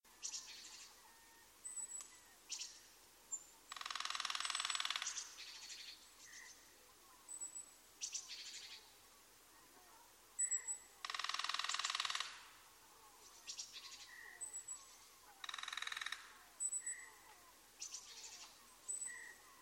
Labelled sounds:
Lesser Spotted Woodpecker (Dryobates minor)
- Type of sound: drumming
- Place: Straumsbukta SNI, Norway
- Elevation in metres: 10
- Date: 2012-04-08 06:30
- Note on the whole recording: 500hz lowcut, telinga stereo, H4n